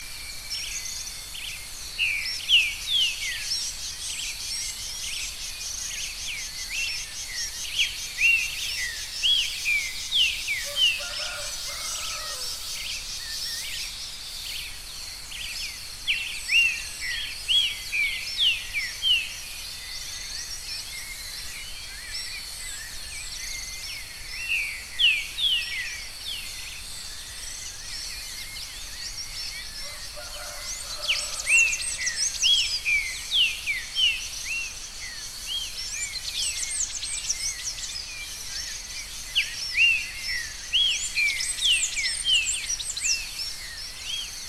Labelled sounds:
Green-winged Saltator (Saltator similis)
- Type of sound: song
- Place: Boa Nova humid area, Bahia, Brazil
- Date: 2004-02-06 04:45
- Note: ID certainty 90%. (Archiv. tape 308 side B track 4 seq. A)